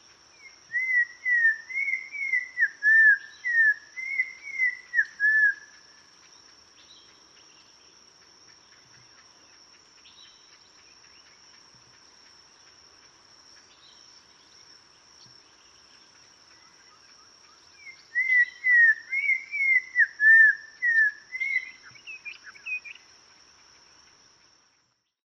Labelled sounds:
Black-crowned Tchagra (Tchagra senegalus)
- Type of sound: song